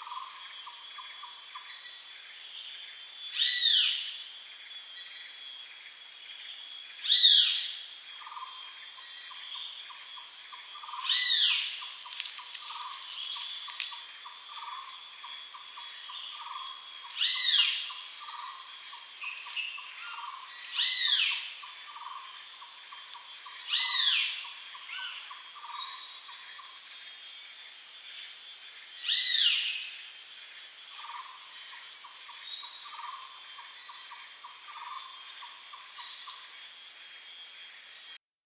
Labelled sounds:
Banded Broadbill (Eurylaimus javanicus)